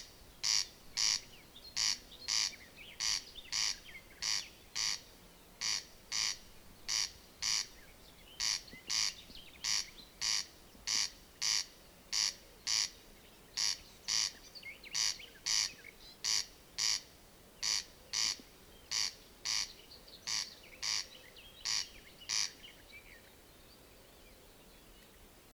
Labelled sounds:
Corn Crake (Crex crex)
- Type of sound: song